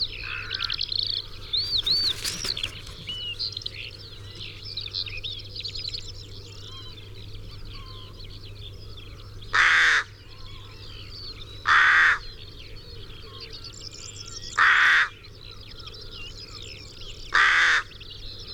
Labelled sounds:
Rook (Corvus frugilegus)
- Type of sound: call, flight call, wing beats
- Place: Ryedale District (near West Lutton), North Yorkshire, England, United Kingdom
- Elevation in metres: 120
- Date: 2008-05-18 05:34